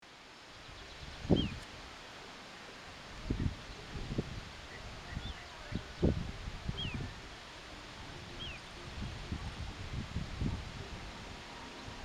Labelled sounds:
Little Ringed Plover (Charadrius dubius)
- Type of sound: call
- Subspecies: curonicus
- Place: Toky, Pidvolochys'kyi district, Ternopil's'ka oblast, Ukraine
- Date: 2016-07-10 18:51
- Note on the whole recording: Bird on the shore of the pond; running and calling